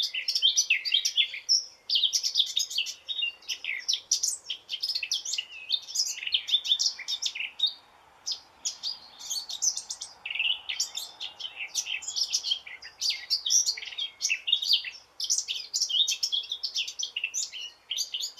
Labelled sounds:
Eurasian Blackcap (Sylvia atricapilla)
- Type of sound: song